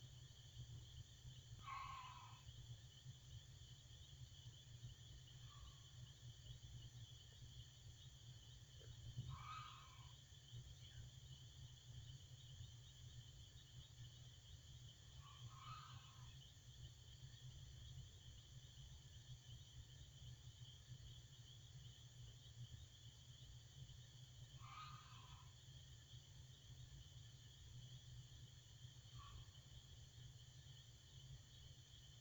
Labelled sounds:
Tropical Screech Owl (Megascops choliba)